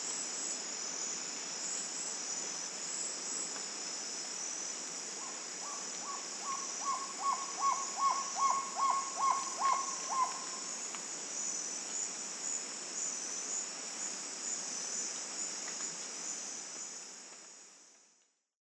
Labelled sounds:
Black-tailed Trogon (Trogon melanurus)
- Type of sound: song